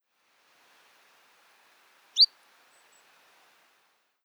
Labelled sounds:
Common Chiffchaff (Phylloscopus collybita)
- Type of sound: call
- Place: Kalana, Hiiumaa vald, Hiiu maakond, Estonia
- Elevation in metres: 0
- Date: 2021-10-24 09:00
- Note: Migrant stopping at windy headland. HPF NR